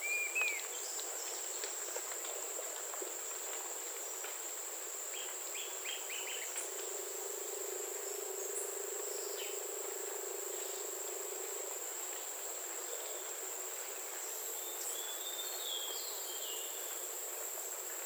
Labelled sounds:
Sooty-headed Tyrannulet (Phyllomyias griseiceps)
- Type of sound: daytime song
- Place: 17km NW Pedro Vicente Maldonado, Pichincha, Ecuador
- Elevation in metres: 370
- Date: 1997-07-12 09:45
- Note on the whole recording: Natural song from unseen bird in canopy